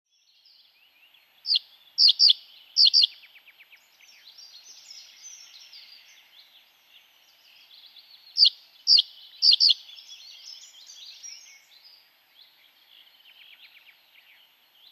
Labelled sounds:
Common Reed Bunting (Emberiza schoeniclus)
- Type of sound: song
- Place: Onali, Heinola, Finland
- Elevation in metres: 80
- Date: 1985-06-22